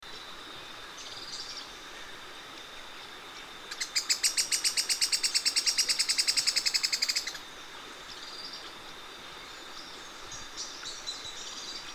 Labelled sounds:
Buff-browed Foliage-gleaner (Syndactyla rufosuperciliata)
- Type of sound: song
- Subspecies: acrita
- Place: Forestal Belga (Cruce Caballero), San Pedro, Misiones, Argentina
- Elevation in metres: 420
- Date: 2019-10-13 09:00